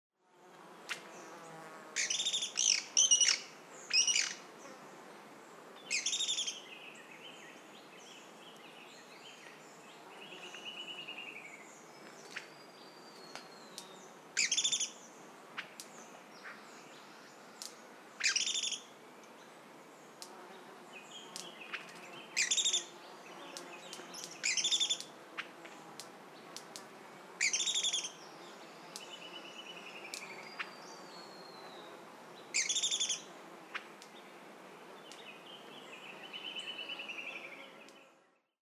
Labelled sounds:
Serra do Mar Tyrannulet (Phylloscartes difficilis)
- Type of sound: song
- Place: Delfim Moreira, Delfim Moreira, Minas Gerais, Brazil
- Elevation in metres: 1800
- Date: 2015-01-18 08:25